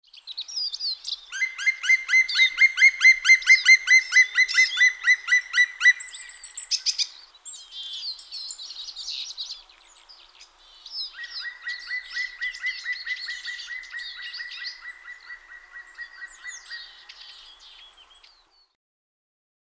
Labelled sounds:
Black Woodpecker (Dryocopus martius)
- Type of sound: flight call
- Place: Gmina Lipowiec Kościelny, mławski, mazowieckie, Poland
- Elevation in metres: 160
- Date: 2017-03-09 09:00